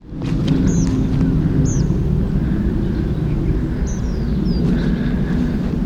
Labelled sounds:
Tree Pipit (Anthus trivialis)
- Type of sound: flight call
- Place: Bonchurch Down (near Ventnor), Isle of Wight, England, United Kingdom
- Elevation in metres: 160
- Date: 2023-08-29 06:40